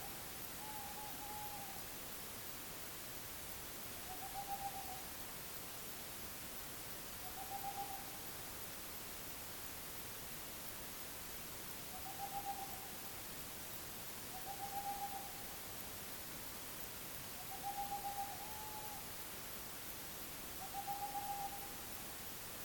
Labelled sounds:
Boreal Owl (Aegolius funereus)